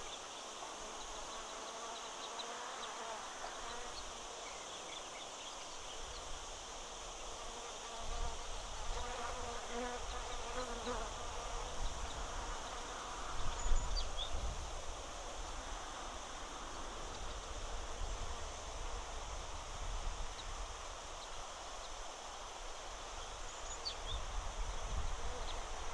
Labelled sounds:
Great Tit (Parus major)
- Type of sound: call